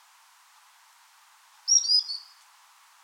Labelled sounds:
Common Sandpiper (Actitis hypoleucos)
- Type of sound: flight call
- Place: tuin Guus, Laplacestraat Amsterdam, Netherlands
- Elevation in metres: 0
- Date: 2019-05-25 00:30